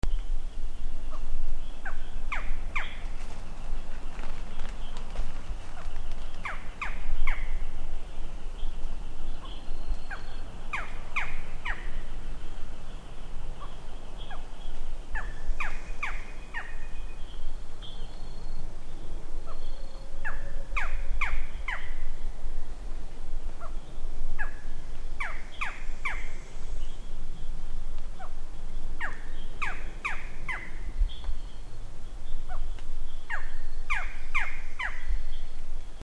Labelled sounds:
Barred Forest Falcon (Micrastur ruficollis)
- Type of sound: call
- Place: Septimo Paraiso, Mindo, Pichincha, Ecuador
- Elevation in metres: 1600
- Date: 2008-04-05 07:30